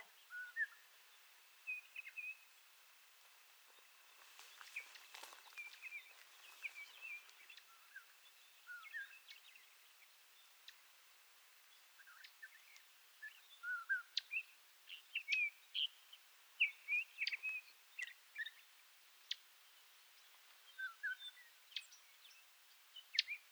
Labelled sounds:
Crissal Thrasher (Toxostoma crissale)
- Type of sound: song
- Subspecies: crissale
- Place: San Simon Cienega, Cochise County, Arizona, United States
- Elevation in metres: 1100
- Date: 2014-10-18 08:00